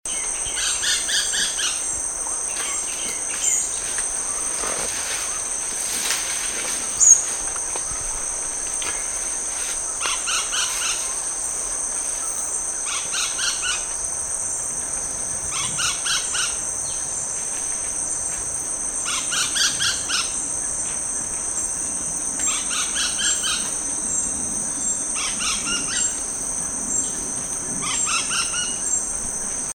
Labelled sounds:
Lemon-spectacled Tanager (Chlorothraupis olivacea)
- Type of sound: call
- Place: Rancho Frio, El Real, Panama
- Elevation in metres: 89
- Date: 2012-11-14 16:00
- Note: River noise